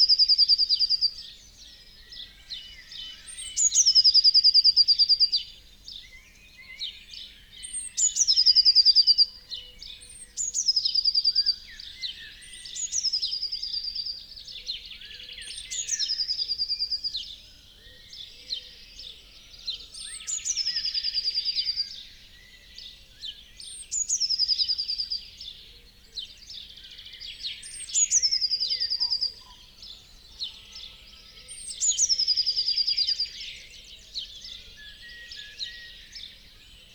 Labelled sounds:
Eurasian Blue Tit (Cyanistes caeruleus)
- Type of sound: song